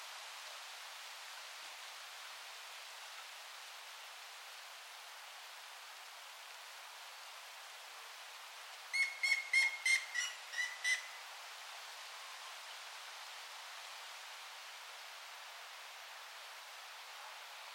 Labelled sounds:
Grey-headed Woodpecker (Picus canus)
- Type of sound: call
- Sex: female
- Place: Comuna Sfântu Gheorghe, Județul Tulcea, Romania
- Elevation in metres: 0
- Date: 2016-05-03 12:30